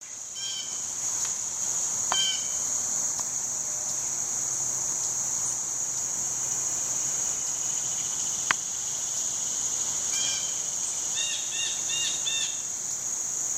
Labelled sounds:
Blue Jay (Cyanocitta cristata)
- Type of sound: call
- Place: Green Township (near Cincinnati), Hamilton County, Ohio, United States
- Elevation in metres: 260
- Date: 2021-09-07 11:00
- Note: Bird calling from top of tall deciduous trees. No noise reduction used in editing